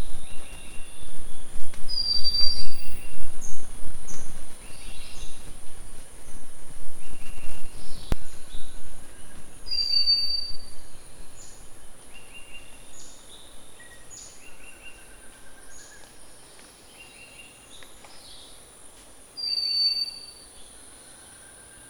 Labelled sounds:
Southern Nightingale-Wren (Microcerculus marginatus)
- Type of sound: song